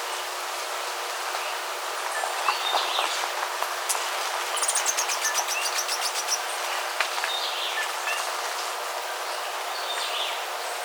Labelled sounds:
Puerto Rican Emerald (Riccordia maugaeus)
- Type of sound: song